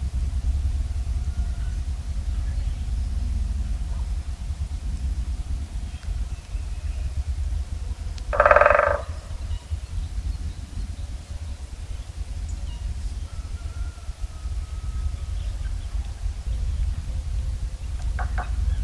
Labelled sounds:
Great Spotted Woodpecker (Dendrocopos major)